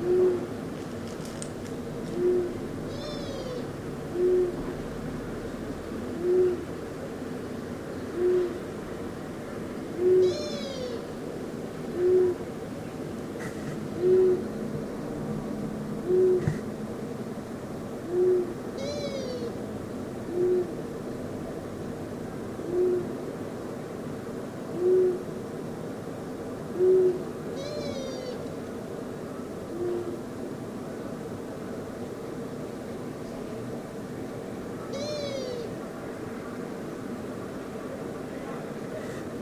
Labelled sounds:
Long-eared Owl (Asio otus)
- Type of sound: call